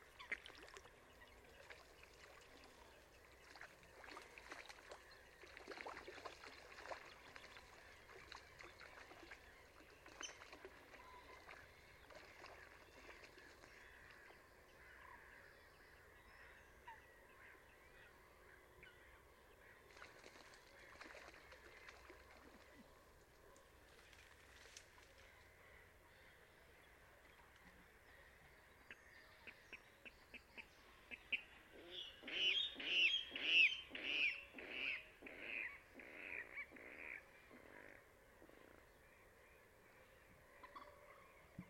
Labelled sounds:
Water Rail (Rallus aquaticus)